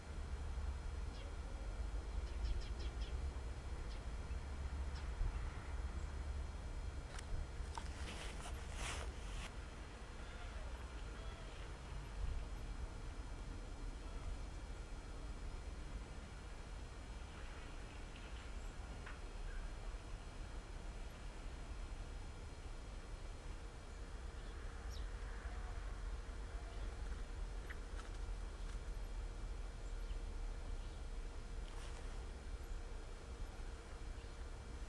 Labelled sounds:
Eurasian Tree Sparrow (Passer montanus)
- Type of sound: call
- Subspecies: montanus
- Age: adult
- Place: Gmina Kęty (near Kęty), Powiat oświęcimski, Małopolskie, Poland
- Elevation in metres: 280
- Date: 2022-01-19 15:00
- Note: in a Thuja tree